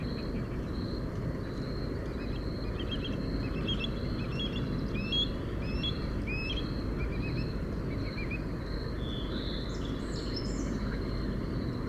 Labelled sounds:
Eurasian Stone-curlew (Burhinus oedicnemus)
- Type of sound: nocturnal flight call
- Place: Saint-Junien, Haute-Vienne, Nouvelle-Aquitaine, France
- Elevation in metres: 220
- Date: 2022-05-11 05:28